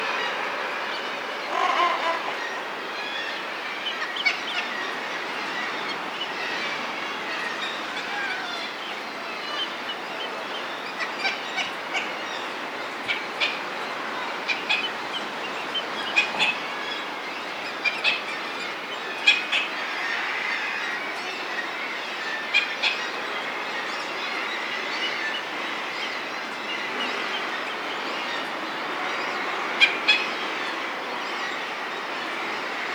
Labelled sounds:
Thick-billed Murre (Uria lomvia)
- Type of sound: call, song
- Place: Westfjords Region, Iceland
- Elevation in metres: 140
- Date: 2018-07-21 08:00